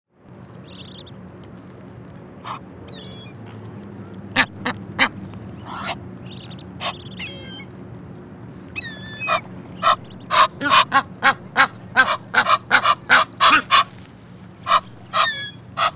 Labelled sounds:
Egyptian Goose (Alopochen aegyptiaca)
- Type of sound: call
- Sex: female, male
- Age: juvenile
- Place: Mile Square Park, United States
- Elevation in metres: 10
- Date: 2017-01-16 10:12
- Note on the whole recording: two parents with five small babies, the young birds made the faint high-pitched calls